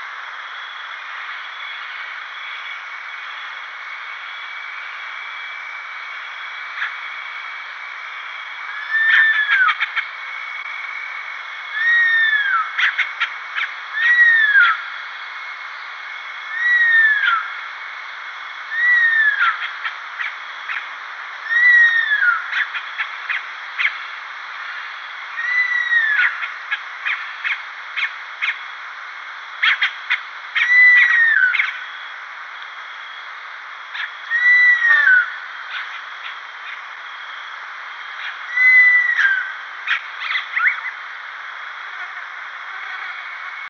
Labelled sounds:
Harpy Eagle (Harpia harpyja)
- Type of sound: song
- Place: Currupira das Araras, Mato Grosso, Brazil
- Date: 1998-10-29